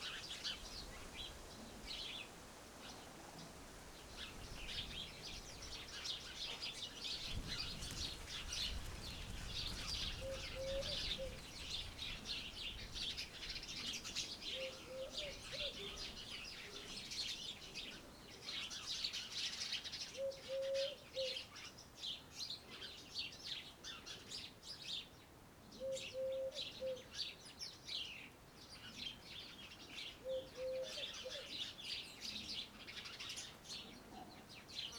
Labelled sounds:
House Sparrow (Passer domesticus)
- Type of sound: call